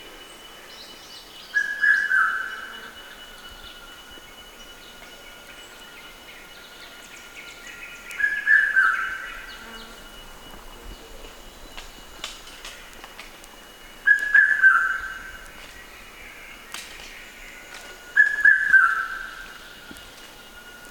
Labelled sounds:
Red-chested Cuckoo (Cuculus solitarius)
- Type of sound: song
- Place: Budongo forest, Royal Mile, Bujenje (near Masindi), Masindi, Western Region, Uganda
- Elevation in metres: 1100
- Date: 2018-07-25 00:00